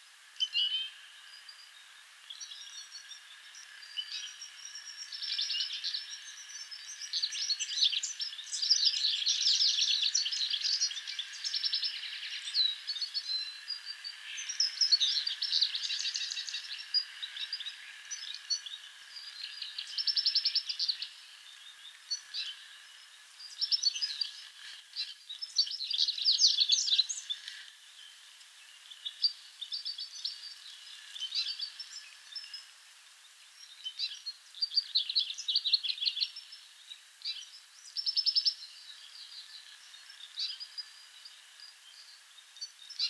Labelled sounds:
Lawrence's Goldfinch (Spinus lawrencei)